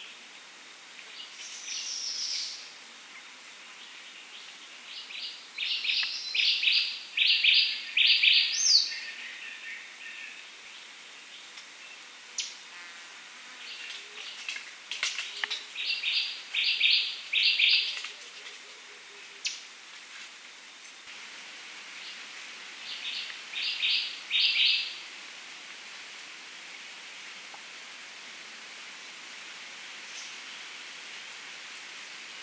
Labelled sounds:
Evergreen Forest Warbler (Bradypterus lopezi)